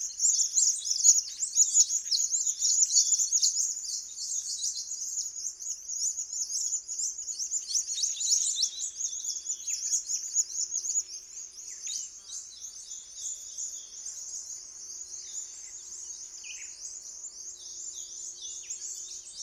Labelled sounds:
New Holland Honeyeater (Phylidonyris novaehollandiae)
- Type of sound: call